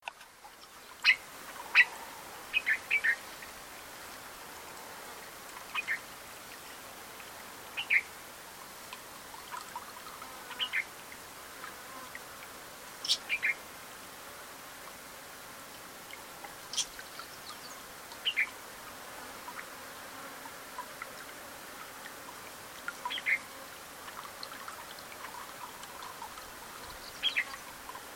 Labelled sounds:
Dark-capped Bulbul (Pycnonotus tricolor)
- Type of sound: call
- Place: Komga, Amatole, Eastern Cape, South Africa
- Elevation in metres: 30
- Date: 2018-06-18 09:00